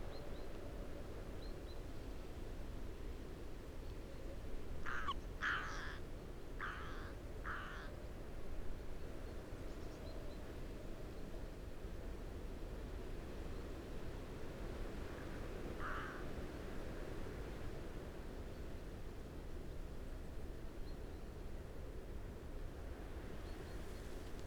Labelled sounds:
Rook (Corvus frugilegus)